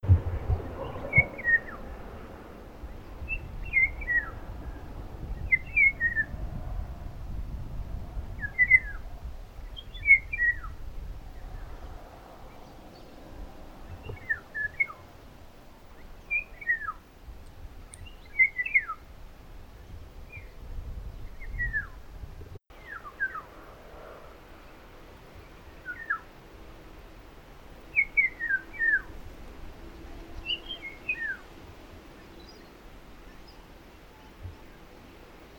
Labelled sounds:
Eurasian Golden Oriole (Oriolus oriolus)
- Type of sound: song
- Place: Yahyalı, Yahyalı, Kayseri, Turkey
- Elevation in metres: 1200
- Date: 2017-06-24 12:30